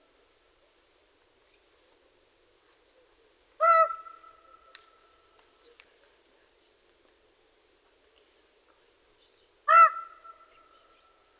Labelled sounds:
Northern Raven (Corvus corax)
- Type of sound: begging call